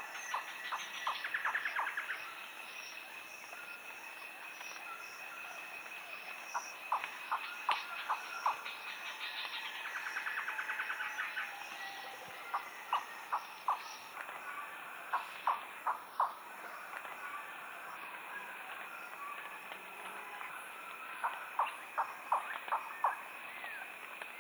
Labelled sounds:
Manu Antbird (Cercomacra manu)